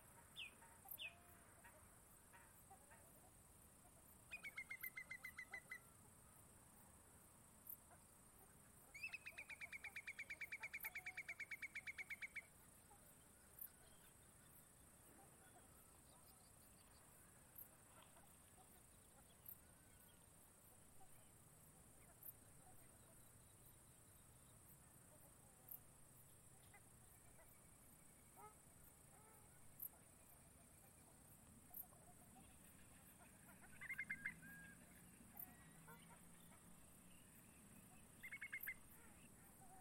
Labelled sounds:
Eurasian Whimbrel (Numenius phaeopus)
- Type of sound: call